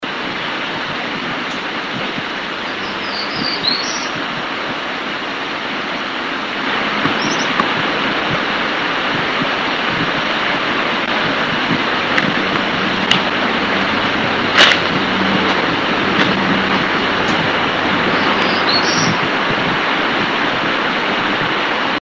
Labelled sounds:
Black-throated Green Warbler (Setophaga virens)
- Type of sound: subsong
- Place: Pichincha: Angel Paz, Ecuador
- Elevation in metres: 1710
- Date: 2022-01-08 15:40